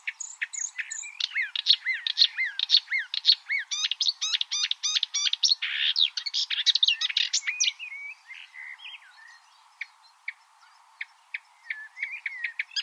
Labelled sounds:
Marsh Warbler (Acrocephalus palustris)
- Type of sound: song